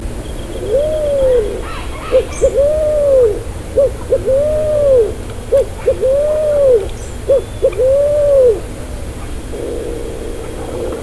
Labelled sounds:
Pale-vented Pigeon (Patagioenas cayennensis)
- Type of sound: song
- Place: Panga Research Station, Minas Gerais, Brazil
- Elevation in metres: 700
- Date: 2011-05-17 07:15